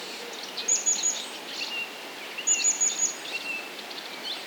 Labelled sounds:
Great Tit (Parus major)
- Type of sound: alarm call, call
- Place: Gemeinde Schlins (near Schlins), Feldkirch, Vorarlberg, Austria
- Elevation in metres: 600
- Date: 2021-02-21 08:45
- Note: calling when unexpectedly flushed at the road side